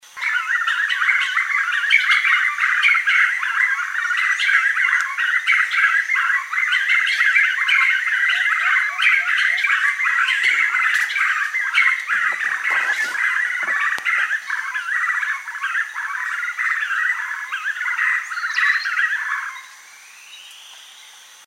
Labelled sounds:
Black-fronted Nunbird (Monasa nigrifrons)
- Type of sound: song
- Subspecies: nigrifrons
- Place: Lago do Aracapuri, west of Manaus, AM, Brazil
- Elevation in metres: 20
- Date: 2006-01-28 07:30
- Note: From at least two birds